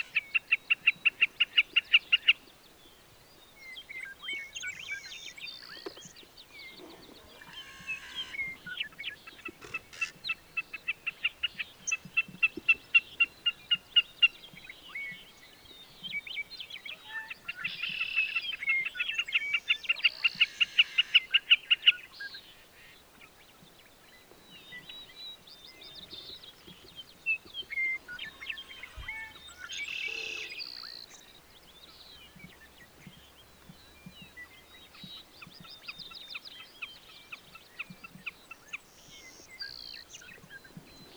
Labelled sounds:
Wilson's Snipe (Gallinago delicata)
- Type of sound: song